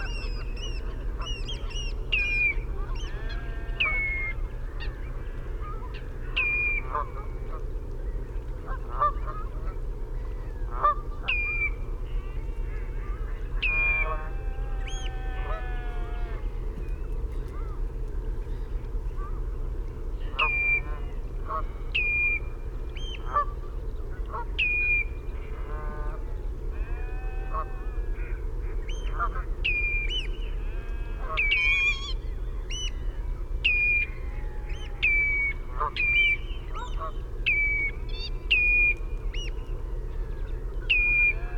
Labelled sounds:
Canada Goose (Branta canadensis)
- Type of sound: call